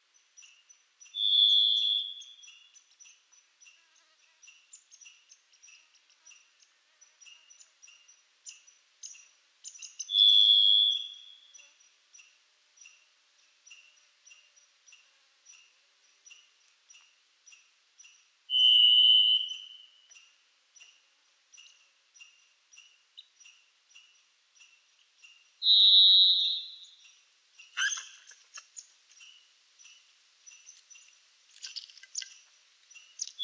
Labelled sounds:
Varied Thrush (Ixoreus naevius)
- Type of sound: song